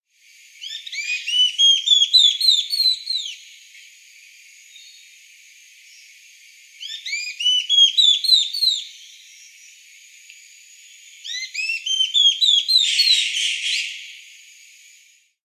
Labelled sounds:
Olivaceous Woodcreeper (Sittasomus griseicapillus)
- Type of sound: song
- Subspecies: amazonus
- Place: Pantiacolla Lodge, Madre de Dios, Peru
- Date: 2009-07-27 13:00
- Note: ID certainty 100%. (Archiv. tape 545 side A track 84 seq. A)